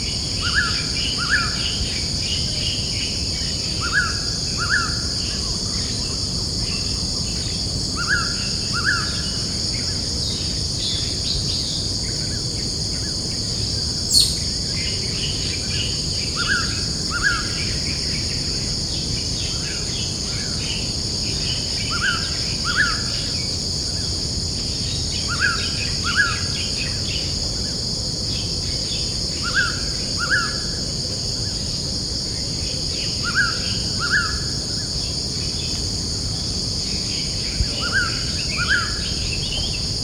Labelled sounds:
Blue-winged Pitta (Pitta moluccensis)
- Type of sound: song
- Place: Kranji Marshes, Singapore
- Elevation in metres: 10
- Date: 2021-06-04 07:30